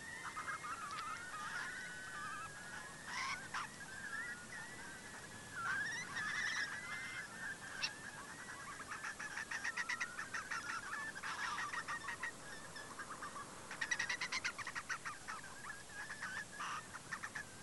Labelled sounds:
Eurasian Whimbrel (Numenius phaeopus)
- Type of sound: chatter